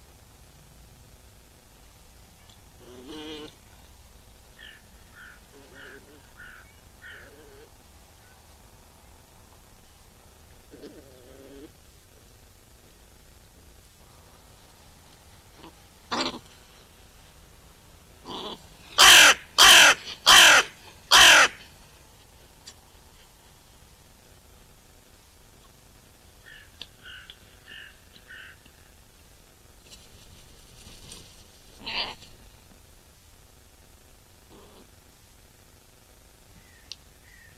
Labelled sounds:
Hooded Crow (Corvus cornix)